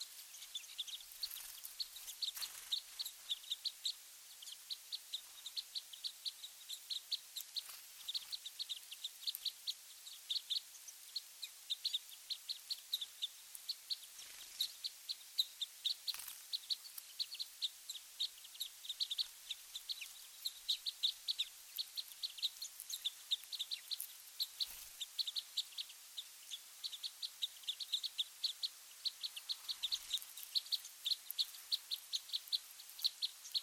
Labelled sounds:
Red Crossbill (Loxia curvirostra)